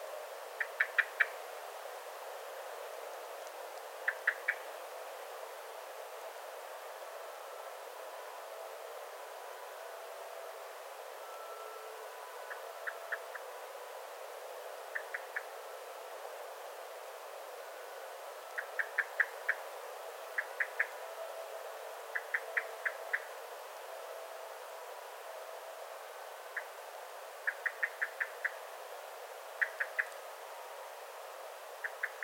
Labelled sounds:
Common Blackbird (Turdus merula)